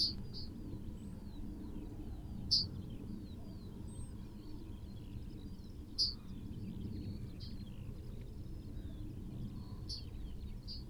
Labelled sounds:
Yellowhammer (Emberiza citrinella)
- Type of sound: call
- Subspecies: citrinella
- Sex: male
- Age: adult
- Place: Ryedale District (near West Lutton), North Yorkshire, England, United Kingdom
- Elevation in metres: 90
- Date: 2022-04-11 07:48